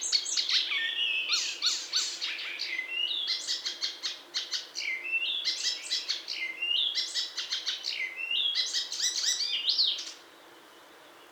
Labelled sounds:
Icterine Warbler (Hippolais icterina)
- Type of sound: song